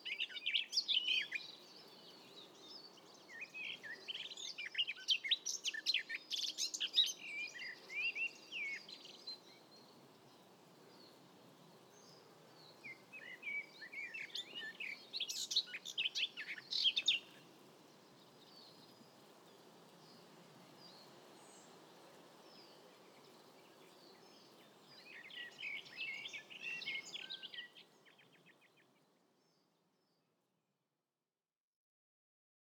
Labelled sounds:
Garden Warbler (Sylvia borin)